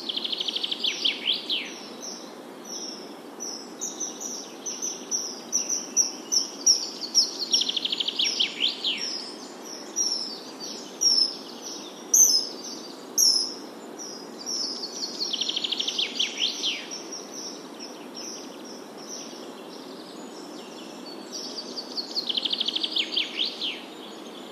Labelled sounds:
Common Kingfisher (Alcedo atthis)